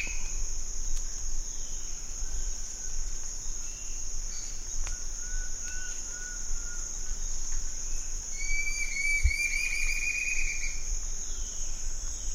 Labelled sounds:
Curve-billed Scythebill (Campylorhamphus procurvoides)
- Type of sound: song